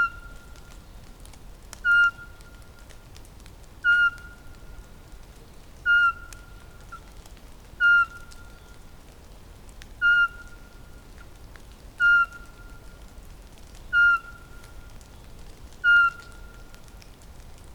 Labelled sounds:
Eurasian Pygmy Owl (Glaucidium passerinum)
- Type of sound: song